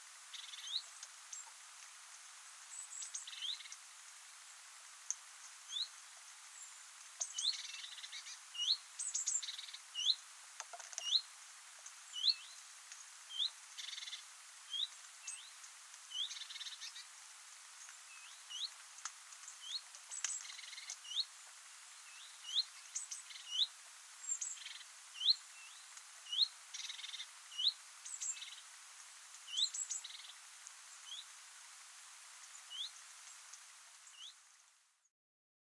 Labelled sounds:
Willow Warbler (Phylloscopus trochilus)
- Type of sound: call